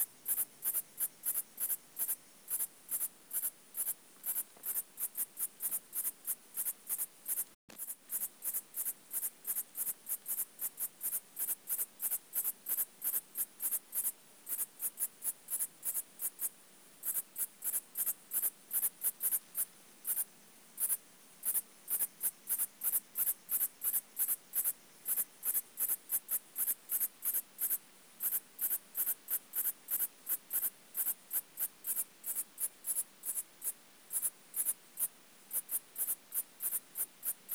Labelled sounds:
Liara magna
- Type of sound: calling song